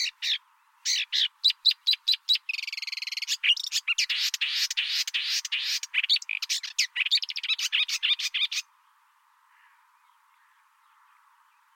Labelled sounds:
Marsh Warbler (Acrocephalus palustris)
- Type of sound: song